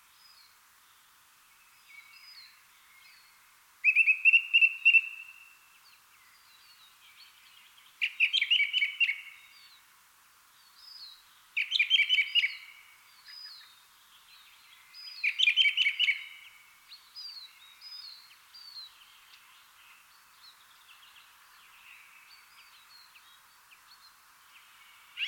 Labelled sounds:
Song Thrush (Turdus philomelos)
- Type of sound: song